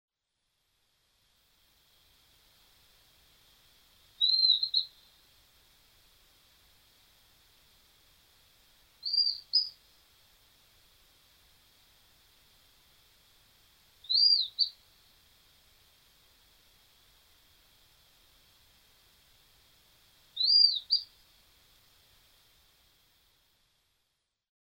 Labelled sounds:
Rufous-thighed Kite (Harpagus diodon)
- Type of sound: song
- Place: Hacienda Santa Maria de Fortuna-i, Serrania de Amambay, Pedro Juan Caballero, Paraguay
- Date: 1992-02-13